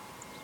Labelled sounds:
Song Thrush (Turdus philomelos)
- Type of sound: call
- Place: Province de Boulemane, Fès-Meknès, Morocco
- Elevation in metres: 950
- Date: 2020-03-28 10:20